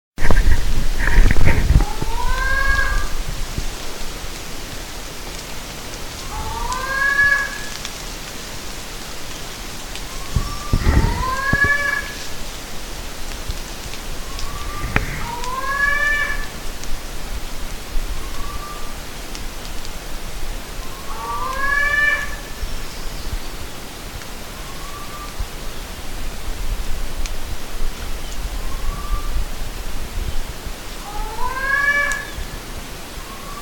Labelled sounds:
Satyr Tragopan (Tragopan satyra)
- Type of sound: call
- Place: Near Gairibas, Singalila National Park, India., India
- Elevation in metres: 2719
- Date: 2011-03-29 08:10
- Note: Recorded during World Pheasant Association - India study trip on Status of Red-breasted Hill-Partridge